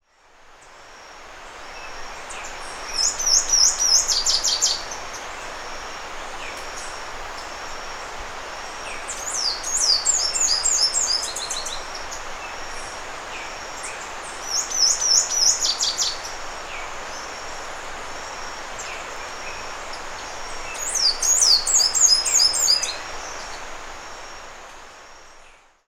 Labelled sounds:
Choco Brushfinch (Atlapetes crassus)
- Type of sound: song
- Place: Montezuma Peak Road, Pueblo Rico, Risaralda, W Andes - Tatama National Park, Colombia
- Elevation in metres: 2000